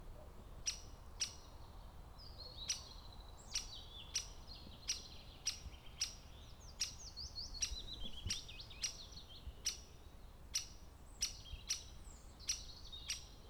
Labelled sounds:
Great Spotted Woodpecker (Dendrocopos major)
- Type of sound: alarm call, call
- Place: Gmina Milicz, milicki, Województwo dolnośląskie, Poland
- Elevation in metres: 120
- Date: 2020-06-24 07:08
- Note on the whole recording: Large pine forest. The same bird as XC 571339. Recorder Zoom H1N. No edit